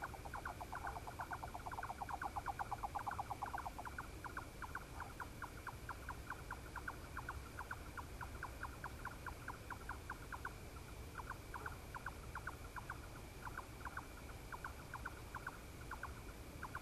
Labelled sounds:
Red-necked Nightjar (Caprimulgus ruficollis)